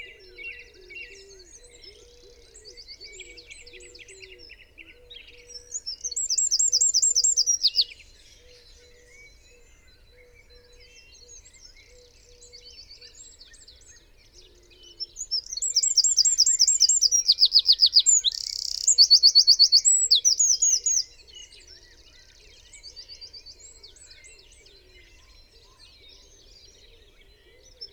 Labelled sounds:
Eurasian Wren (Troglodytes troglodytes)
- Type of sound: song